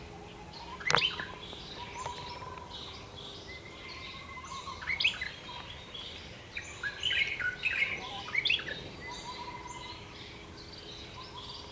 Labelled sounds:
Manchurian Bush Warbler (Horornis canturians)
- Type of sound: song
- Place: Taiwan, Taichung City
- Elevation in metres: 700
- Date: 2021-03-04 08:00